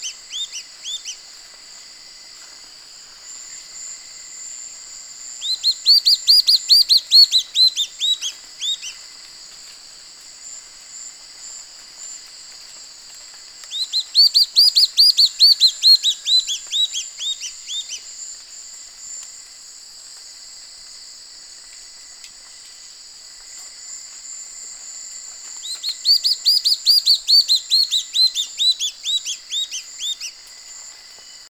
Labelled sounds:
Spot-backed Antbird (Hylophylax naevius)
- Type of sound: song